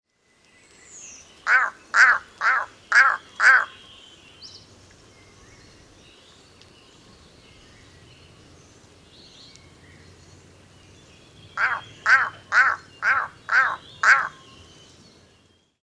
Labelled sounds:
Large-billed Crow (Corvus macrorhynchos)
- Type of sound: call
- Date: 2019-04-20 5:56